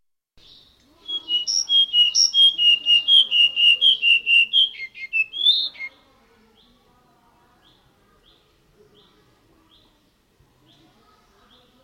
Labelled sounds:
Chinese Blue Flycatcher (Cyornis glaucicomans)
- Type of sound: song
- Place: Emei Shan, Sichuan, China